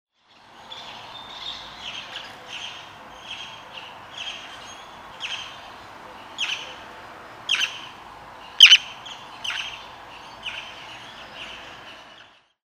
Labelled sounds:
Roseate Tern (Sterna dougallii)
- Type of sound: flight call
- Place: Marathon, Monroe, Florida, United States
- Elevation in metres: 0
- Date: 2014-05-25 06:51
- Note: one in flight over building where I presume they nest